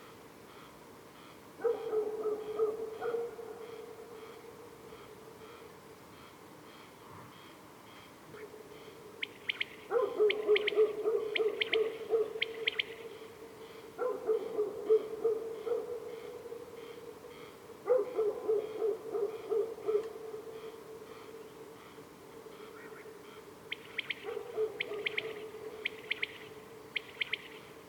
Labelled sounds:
Common Quail (Coturnix coturnix)
- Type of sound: song